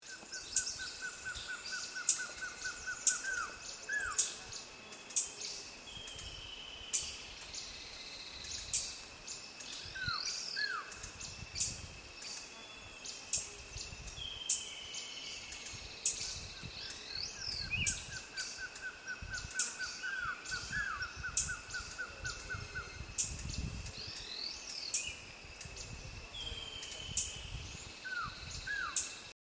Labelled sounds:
Gartered Trogon (Trogon caligatus)
- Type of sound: song
- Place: Parque Nacional Sierra de Agalta, sector Talgua, Olancho, Honduras
- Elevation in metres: 650
- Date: 2014-02-12 08:00